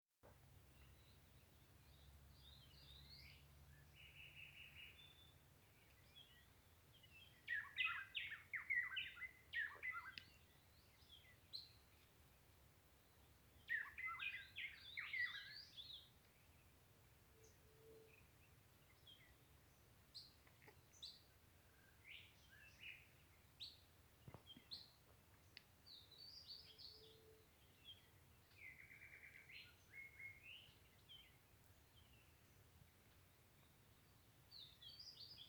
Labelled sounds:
Rosy Thrush-tanager (Rhodinocichla rosea)
- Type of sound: song
- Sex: male
- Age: adult
- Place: Estacion biologica de Chamela, Jalisco, Mexico
- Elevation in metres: 60
- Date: 2019-05-11 08:00
- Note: 1 male singing while walking on the forest floor. Recorded with Samsung A7, original in wav format, not modified